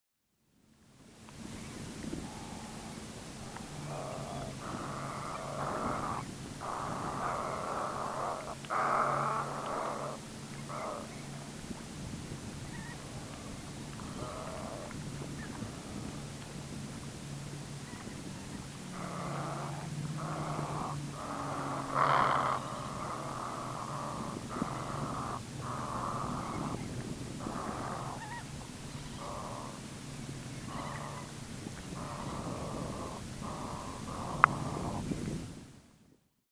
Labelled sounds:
Western Reef Heron (Egretta gularis)
- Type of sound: call
- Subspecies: schistacea
- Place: Barr al Hikman, Oman
- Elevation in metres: 0
- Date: 2012-11-07 11:00